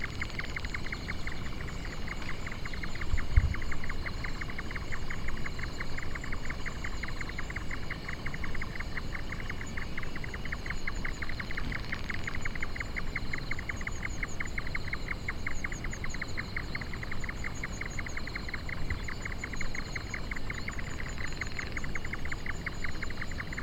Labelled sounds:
Swamp Nightjar (Caprimulgus natalensis)
- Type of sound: song